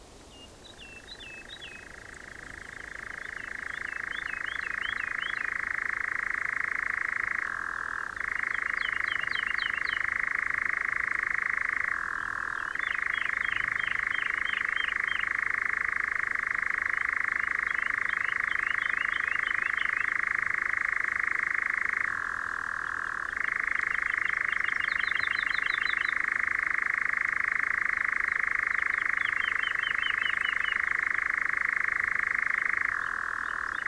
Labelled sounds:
European Nightjar (Caprimulgus europaeus)
- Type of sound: song
- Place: Axat, Aude, Occitanie, France
- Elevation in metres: 550
- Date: 2021-05-23 02:40
- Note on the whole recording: dc-r302 + en272 clippy stereo xlr